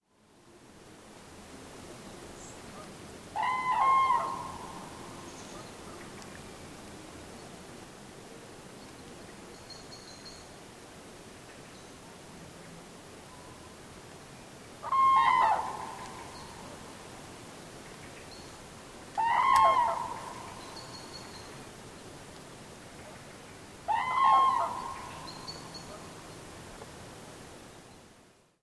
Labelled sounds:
Common Crane (Grus grus)
- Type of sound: call
- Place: Dwingeloo, Westerveld, Drenthe, Netherlands
- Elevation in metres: 10
- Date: 2016-07-15 22:30
- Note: Pair without chicks calling at dusk